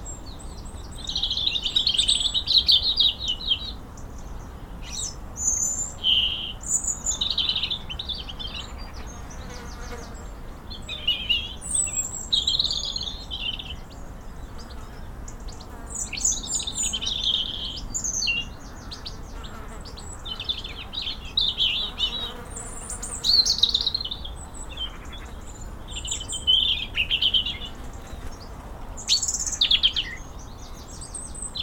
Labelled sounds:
European Robin (Erithacus rubecula)